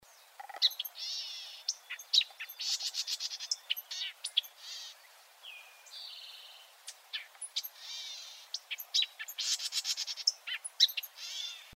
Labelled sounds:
White-eyed Vireo (Vireo griseus)
- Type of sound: song
- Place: Raven Run, Fayette County, Kentucky, United States
- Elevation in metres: 280
- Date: 2015-05-22 10:00